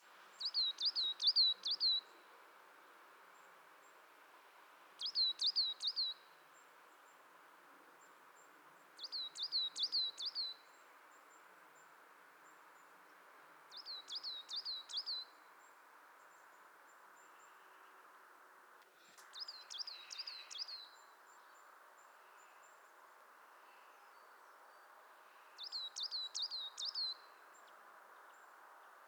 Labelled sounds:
Coal Tit (Periparus ater)
- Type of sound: song
- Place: Hägendorf, Olten, Solothurn, Switzerland
- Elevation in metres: 500
- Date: 2015-12-24 11:28